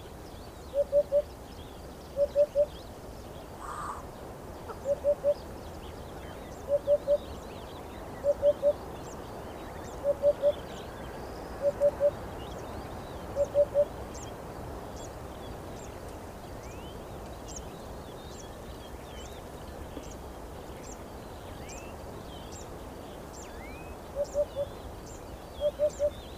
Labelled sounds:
Eurasian Hoopoe (Upupa epops)
- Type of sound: song